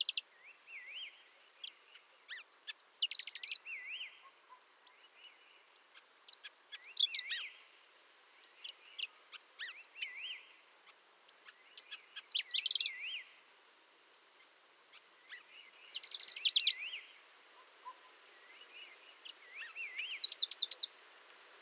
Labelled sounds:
Yellow-streaked Warbler (Phylloscopus armandii)
- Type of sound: song